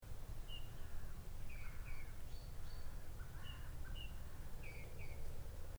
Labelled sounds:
Eurasian Bullfinch (Pyrrhula pyrrhula)
- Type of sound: call
- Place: Great Britain (near Braunston), Rutland, England, United Kingdom
- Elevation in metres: 170
- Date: 2021-01-15 10:30
- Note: Alternate calls on different frequencies from two birds in thick hedgerow; also Chaffinch